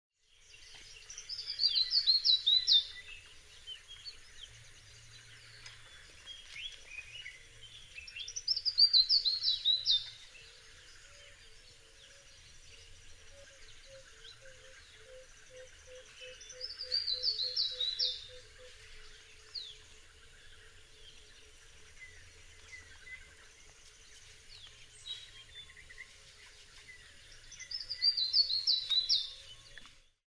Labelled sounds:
Green Crombec (Sylvietta virens)
- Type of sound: song
- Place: Atewa Farmbush, Sagyimase, Ghana
- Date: 2022-03-12 10:00